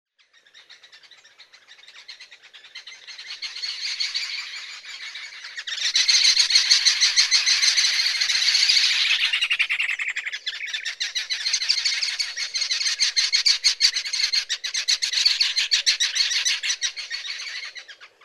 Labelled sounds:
Brown Babbler (Turdoides plebejus)
- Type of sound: call, song
- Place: Brufut, Kombo North, West Coast Region, Gambia
- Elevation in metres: 10
- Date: 2018-06-18 09:00
- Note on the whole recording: Chorus and calls